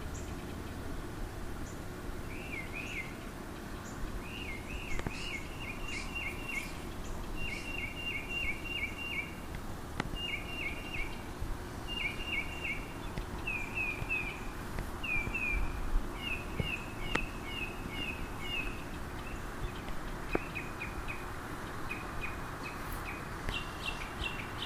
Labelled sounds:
Northern Mockingbird (Mimus polyglottos)
- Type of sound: song